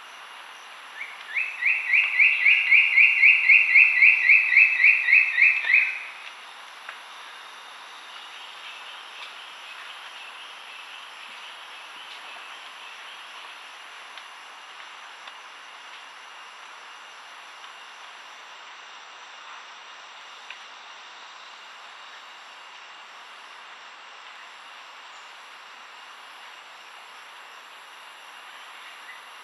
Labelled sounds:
Cocoa Woodcreeper (Xiphorhynchus susurrans)
- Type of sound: song